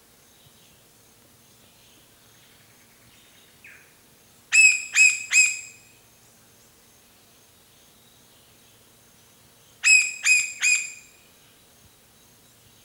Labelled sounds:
Ochre-backed Woodpecker (Celeus ochraceus)
- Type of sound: song